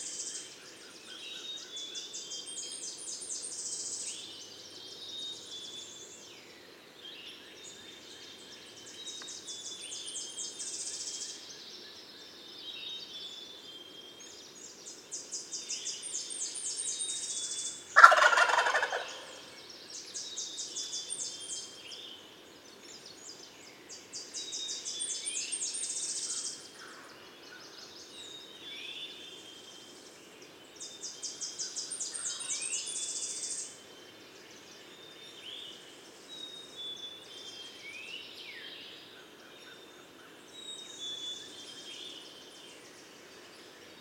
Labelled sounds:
Wild Turkey (Meleagris gallopavo)
- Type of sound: song